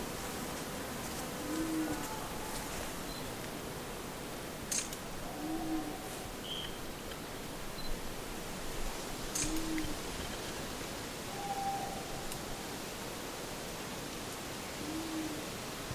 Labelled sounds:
Pink-headed Fruit Dove (Ptilinopus porphyreus)
- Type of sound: song
- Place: Mount Kerinci, West Sumatra, Sumatra, Indonesia
- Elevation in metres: 2400
- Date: 2014-06-21